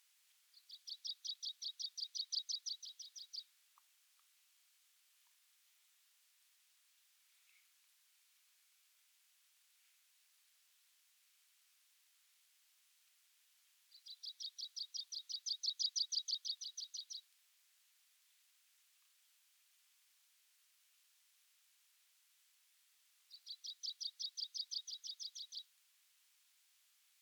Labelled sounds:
Water Pipit (Anthus spinoletta)
- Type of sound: song
- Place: Szeroki Wierch, Bieszczadzki NP, Podkarpackie Voivodeship, Poland
- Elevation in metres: 1200
- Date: 2020-05-16 11:55
- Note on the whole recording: such as: xc689997